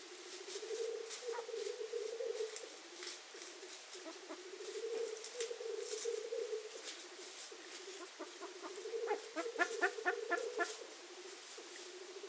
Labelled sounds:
Black Grouse (Lyrurus tetrix)